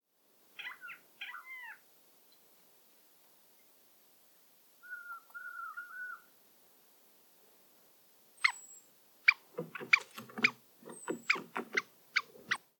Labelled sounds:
Siberian Jay (Perisoreus infaustus)
- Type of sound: call
- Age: adult
- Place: Leveld, Ål kommune, Viken, Norway
- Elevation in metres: 950
- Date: 2022-03-06 11:30